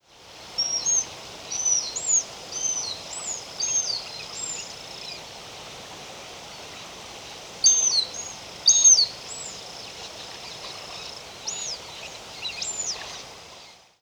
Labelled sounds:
Western Marsh Harrier (Circus aeruginosus)
- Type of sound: begging call
- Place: Göksu deltası, Turkey
- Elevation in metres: 0
- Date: 2020-12-21 11:15